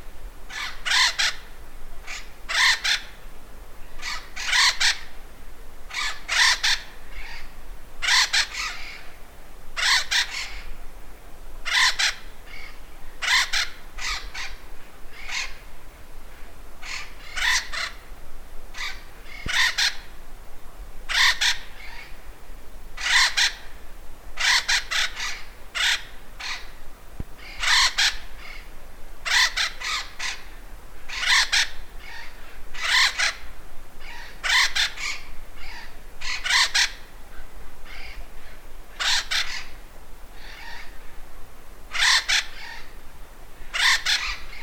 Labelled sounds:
Acorn Woodpecker (Melanerpes formicivorus)
- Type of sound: call